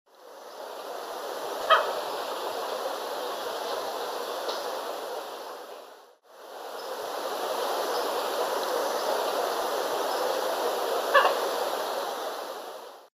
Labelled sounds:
Olivaceous Piha (Snowornis cryptolophus)
- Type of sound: call, alarmĀ (?) calls
- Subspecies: mindoensis
- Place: Pichincha: Tandayapa ridge 3 km SSW Tandayapa, Ecuador
- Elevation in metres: 1850
- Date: 2002-07-08 09:45